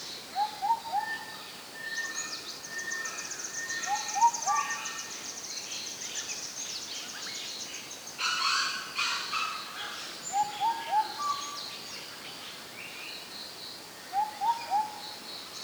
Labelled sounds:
Indian Scimitar Babbler (Pomatorhinus horsfieldii)